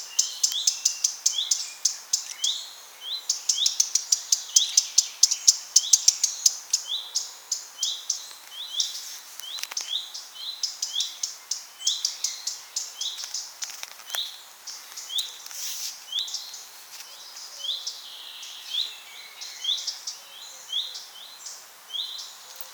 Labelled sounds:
Common Redstart (Phoenicurus phoenicurus)